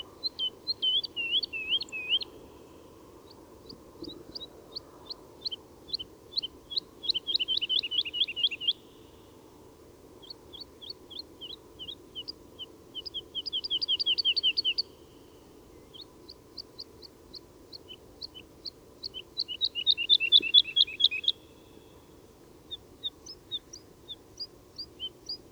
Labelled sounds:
Woodlark (Lullula arborea)
- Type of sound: song